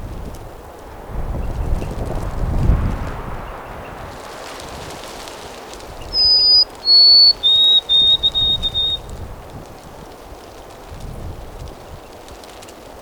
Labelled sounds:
White-throated Sparrow (Zonotrichia albicollis)
- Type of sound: song